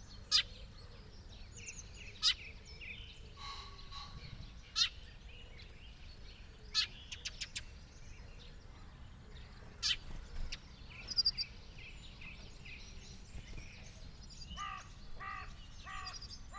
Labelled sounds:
Eurasian Tree Sparrow (Passer montanus)
- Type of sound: call